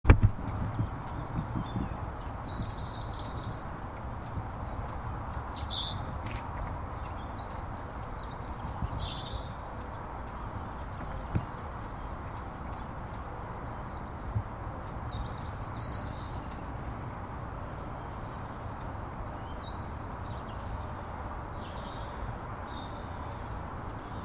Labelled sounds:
European Robin (Erithacus rubecula)
- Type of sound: song
- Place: parque del alamillo, sevilla, andalucía, Spain
- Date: 2014-11-10